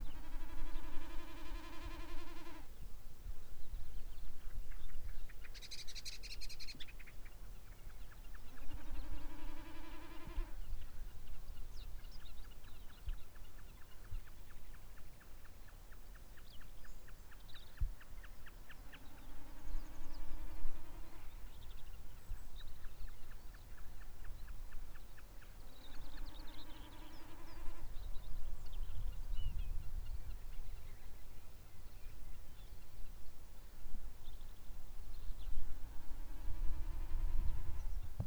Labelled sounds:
Common Snipe (Gallinago gallinago)
- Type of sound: song
- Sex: male
- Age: adult
- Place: Escampadouro, Angra do Heroísmo, Azores, Portugal
- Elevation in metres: 500
- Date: 2022-05-07 18:28